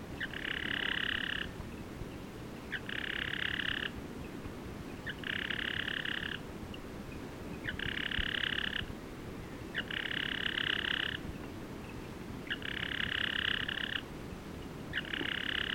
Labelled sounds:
Paramo Tapaculo (Scytalopus opacus)
- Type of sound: song